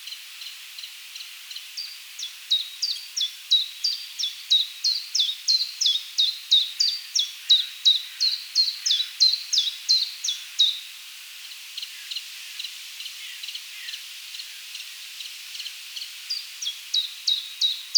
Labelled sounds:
Common Chiffchaff (Phylloscopus collybita)
- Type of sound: song